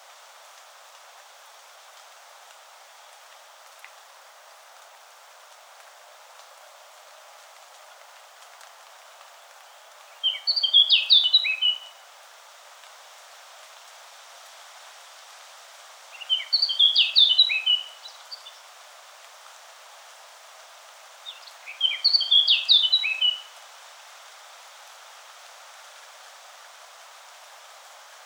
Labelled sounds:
Eurasian Blackcap (Sylvia atricapilla)
- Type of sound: song